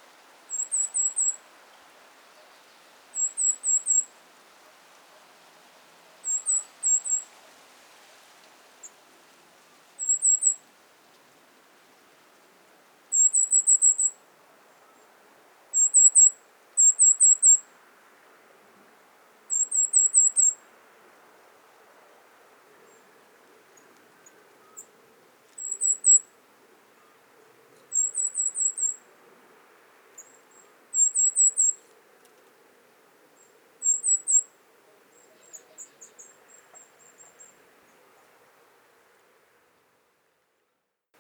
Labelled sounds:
Common Firecrest (Regulus ignicapilla)